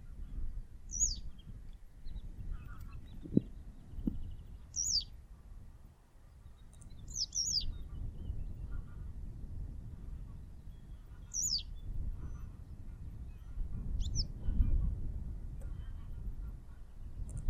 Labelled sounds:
Western Yellow Wagtail (Motacilla flava)